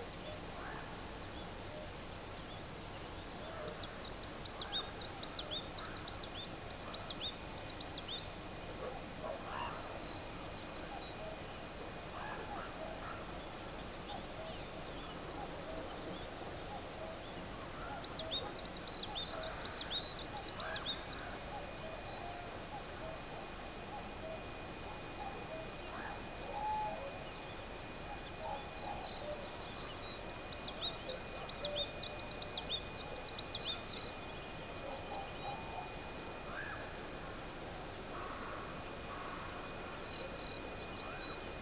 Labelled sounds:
Common Chiffchaff (Phylloscopus collybita)